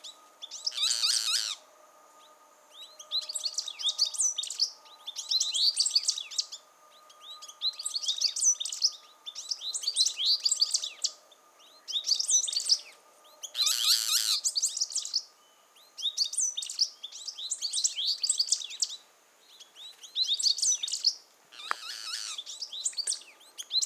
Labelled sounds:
Boat-billed Flycatcher (Megarynchus pitangua)
- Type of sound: call
- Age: adult
- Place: Powakka, Oost, Para, Suriname
- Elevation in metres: 20
- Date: 2023-04-07 08:16